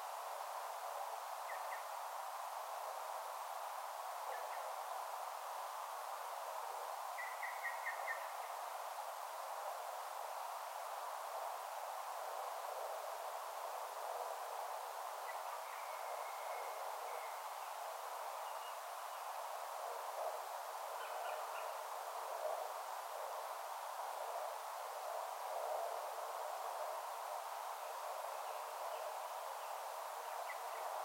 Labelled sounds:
European Green Woodpecker (Picus viridis)